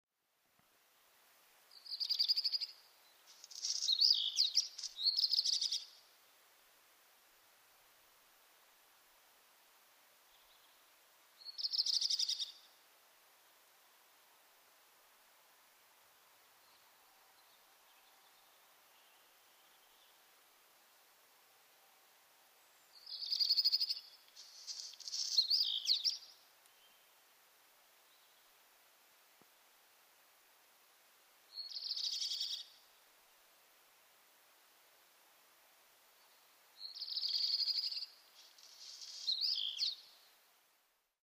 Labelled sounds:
Black Redstart (Phoenicurus ochruros)
- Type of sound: song
- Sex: male
- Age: adult
- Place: TRANSINNE Monument (near Libin), Luxembourg, Wallonie, Belgium
- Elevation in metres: 380
- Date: 2020-04-13 04:00